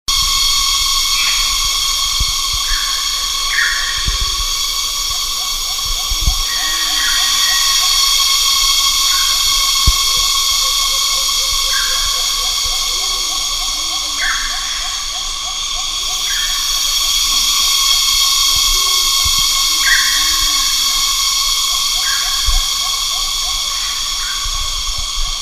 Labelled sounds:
Amboyna Cuckoo-Dove (Macropygia amboinensis)
- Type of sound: song
- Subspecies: amboinensis
- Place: Seram, Indonesia